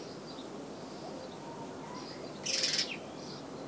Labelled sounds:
Common Cuckoo (Cuculus canorus)
- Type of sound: song
- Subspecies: canorus
- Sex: male
- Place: Knott End-on-Sea, Fylde, Lancashire, England, United Kingdom
- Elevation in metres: 0
- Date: 2018-05-08 07:21